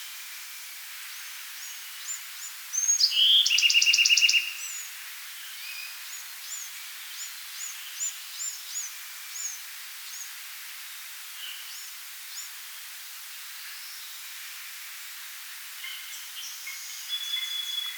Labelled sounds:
Bewick's Wren (Thryomanes bewickii)
- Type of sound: song
- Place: Kelley Point Park, North Portland, Multnomah County, Oregon, United States
- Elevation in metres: 10
- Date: 2020-04-17 11:03